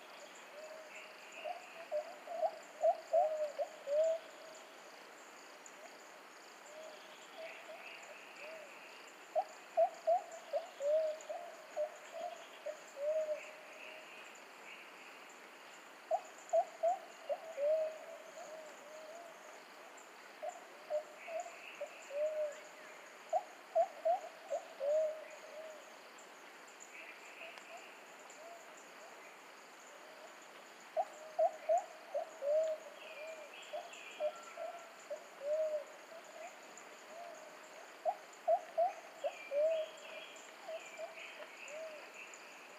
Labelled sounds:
Plumbeous Pigeon (Patagioenas plumbea)
- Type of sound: song